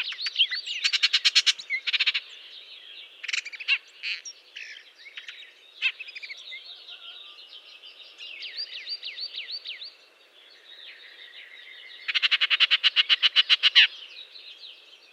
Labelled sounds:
Bullock's Oriole (Icterus bullockii)